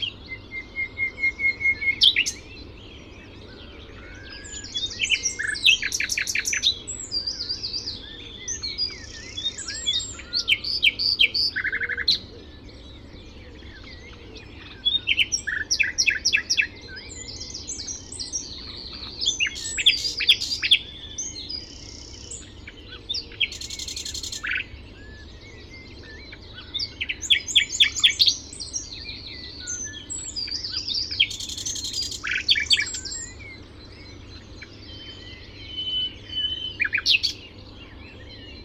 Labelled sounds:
Common Nightingale (Luscinia megarhynchos)
- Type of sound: song